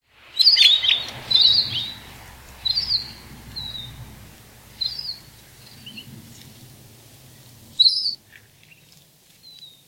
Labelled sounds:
Pine Grosbeak (Pinicola enucleator)
- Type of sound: call
- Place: Hämeenlahti, Jyväskylä, Central Finland, Finland
- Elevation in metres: 80
- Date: 2006-12-04 07:00